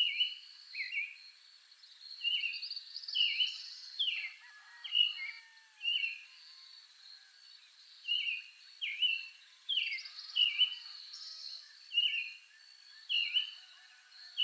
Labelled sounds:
Summer Tanager (Piranga rubra)
- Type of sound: song